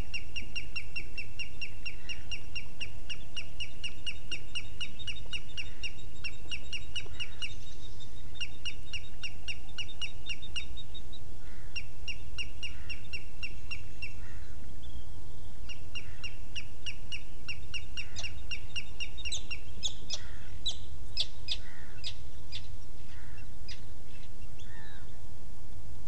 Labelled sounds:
Common Greenshank (Tringa nebularia)
- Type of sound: call